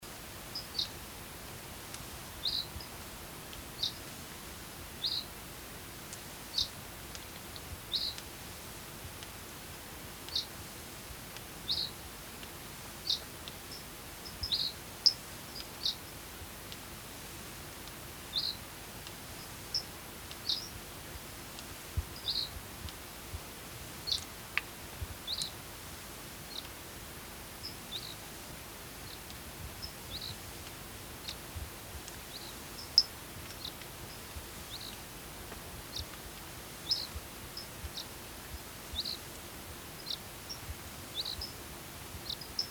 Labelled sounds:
Rufous-breasted Chat-Tyrant (Ochthoeca rufipectoralis)
- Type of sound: call, dawn song
- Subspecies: obfuscata
- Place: Zamora-Chinchipe: camp on Ventanilla-Christopher Parson trail, Reserva Tapichalaca, Ecuador
- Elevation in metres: 2550
- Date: 2005-09-08 05:45
- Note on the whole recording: In nuptial flight and from bush, at end call. Upper montane forest